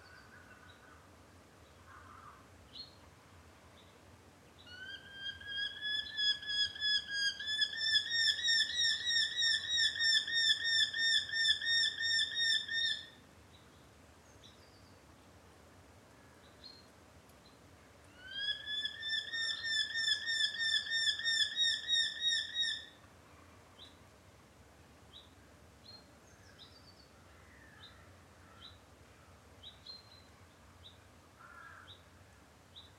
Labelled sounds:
Eurasian Hobby (Falco subbuteo)